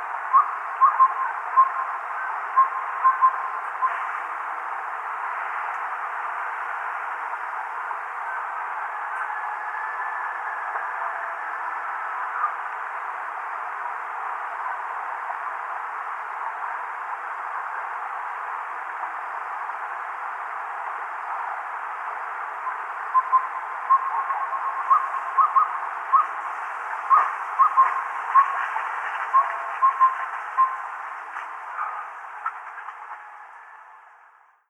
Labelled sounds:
Collared Owlet (Taenioptynx brodiei)
- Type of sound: song